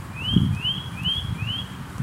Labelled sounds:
Eurasian Nuthatch (Sitta europaea)
- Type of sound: call
- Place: Valjevo, Serbia
- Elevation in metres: 220
- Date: 2019-03-02 12:31
- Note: Habitat: suburban. Recording normalized. Thanks to Jacques Girard for ID